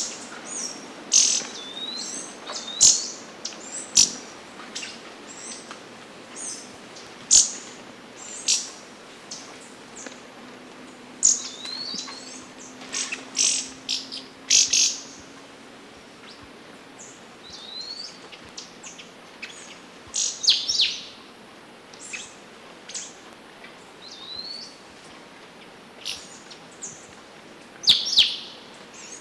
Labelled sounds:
Yellow-green Grosbeak (Caryothraustes canadensis)
- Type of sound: call